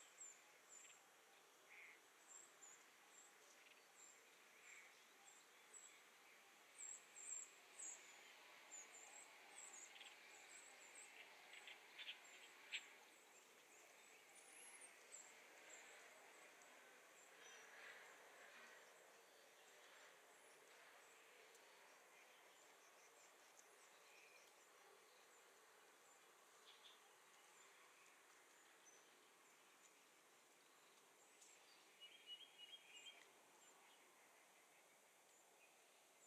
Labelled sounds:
Eurasian Hoopoe (Upupa epops)
- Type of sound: begging call
- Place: Lao Shan, Nanjing, Jiangsu, China
- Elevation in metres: 100
- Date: 2023-06-11 07:08